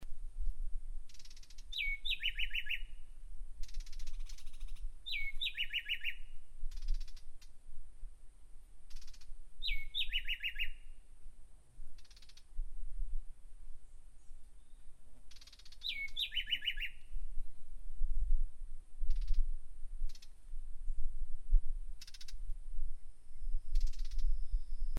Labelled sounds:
White-breasted Wood Wren (Henicorhina leucosticta)
- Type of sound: call, song
- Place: Potes, Bahia Solano, Choco, Colombia
- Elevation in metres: 30
- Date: 2011-05-19 13:00
- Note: couple vocalizing naturally